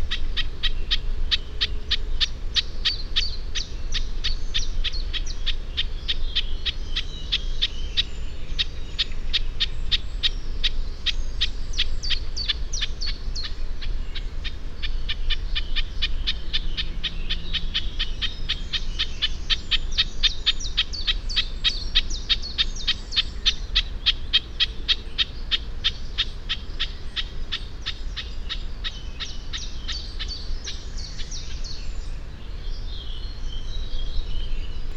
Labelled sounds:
Garden Warbler (Sylvia borin)
- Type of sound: alarm call